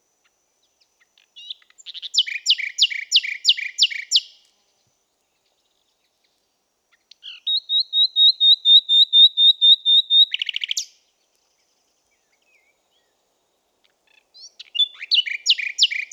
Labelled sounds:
Common Nightingale (Luscinia megarhynchos)
- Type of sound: song